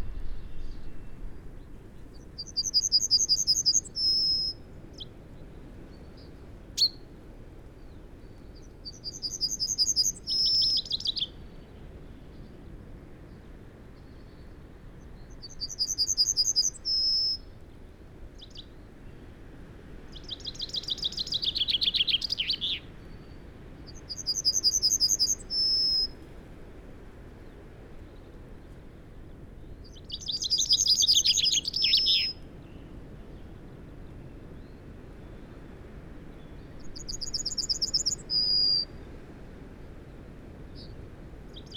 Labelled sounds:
Yellowhammer (Emberiza citrinella)
- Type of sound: song